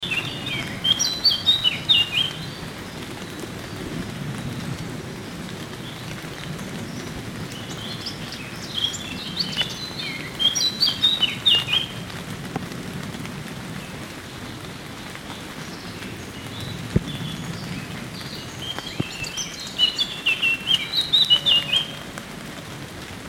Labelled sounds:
Eurasian Blackcap (Sylvia atricapilla)
- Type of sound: song
- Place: Swalmen, Roermond, Limburg, Netherlands
- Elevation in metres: 40
- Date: 2017-06-28 07:31
- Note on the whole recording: It was raining. The recording is not modified. The bird was hiding in the bush/tree between one and three meters from the ground. The bird was approximately at 5 mtrs distance. I have the impression that an Eurasian blackcap (Sylvia atricapilla) is singing